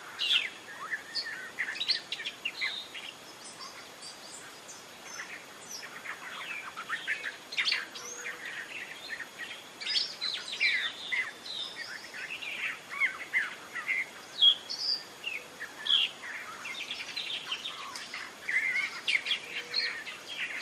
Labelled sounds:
Long-tailed Mockingbird (Mimus longicaudatus)